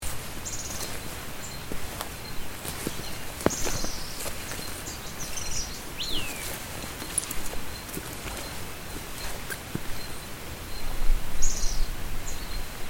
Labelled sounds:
Agile Tit-Tyrant (Uromyias agilis)
- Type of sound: song
- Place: Reserva Guaquira, Vereda Pueblo Nuevo, Ubaque, Cundinamarca, Colombia
- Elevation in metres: 2800
- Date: 2017-03-19 15:00
- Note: One male seen and heard into chusquea bamboo. Probably different from XC379124, recording distance between both recordings 200 meters. Recording distance was 10 meters